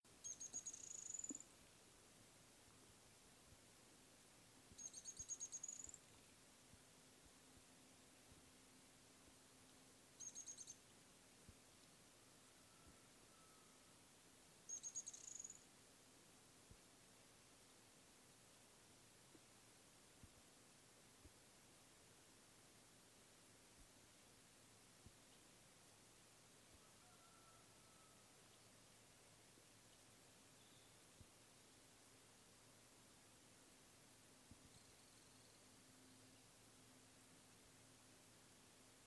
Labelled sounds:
Striolated Tit-Spinetail (Leptasthenura striolata)
- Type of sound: song
- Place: Caxias do Sul, Rio Grande do Sul, Brazil
- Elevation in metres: 850
- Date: 2018-07-31 08:00